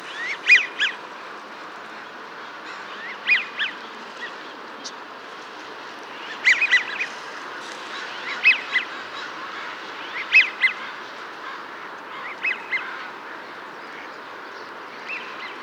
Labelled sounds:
American Wigeon (Mareca americana)
- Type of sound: call
- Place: Kitslano Beach, Canada
- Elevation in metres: 10
- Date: 2020-02-28 11:30